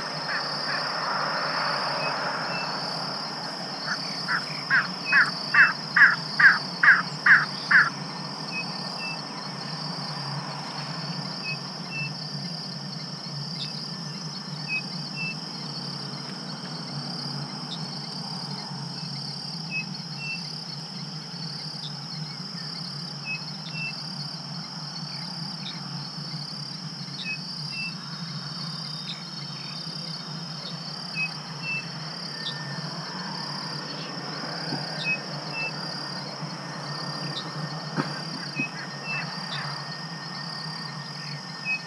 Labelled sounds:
Giant Snipe (Gallinago undulata)
- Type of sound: song